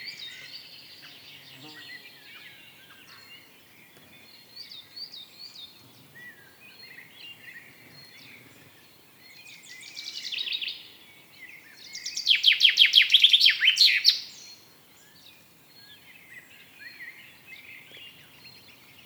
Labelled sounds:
Common Chaffinch (Fringilla coelebs)
- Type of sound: song